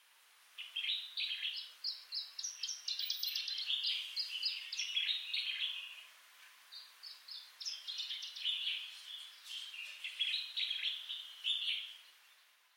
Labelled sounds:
Iberian Chiffchaff (Phylloscopus ibericus)
- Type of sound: song
- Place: Bamako rive droite, Mali
- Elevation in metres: 320
- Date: 2016-01-15 08:00
- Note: Singing twice in this cut; few documented records of this species which wintering grounds are poorly known. Presumably the same bird has been around for at least a week. Recorded in a noisy environment (suburban gardens). Same bird as XC299401